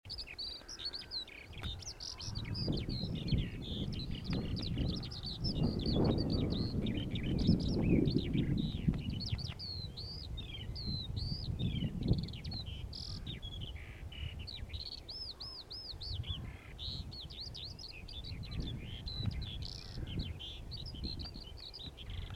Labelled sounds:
Eurasian Skylark (Alauda arvensis)
- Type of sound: song
- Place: Hemmental, Schaffhausen District, Schaffhausen, Switzerland
- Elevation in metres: 650
- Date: 2022-04-22 06:30